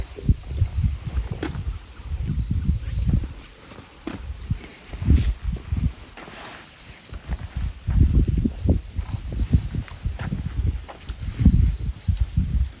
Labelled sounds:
Cryptic Flycatcher (Ficedula crypta)
- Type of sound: song
- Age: adult
- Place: New Bataan, Davao de Oro, Davao Region, Philippines
- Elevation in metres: 1500
- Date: 2024-02-26 08:30